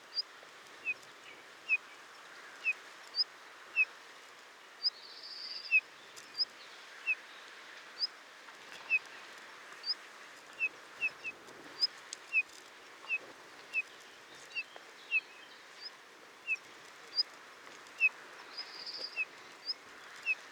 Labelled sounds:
Common Rock Thrush (Monticola saxatilis)
- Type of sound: alarm call, call
- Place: Le Reposoir, Haute-Savoie, Auvergne-Rhône-Alpes, France
- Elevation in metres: 1800
- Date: 2020-06-06 17:00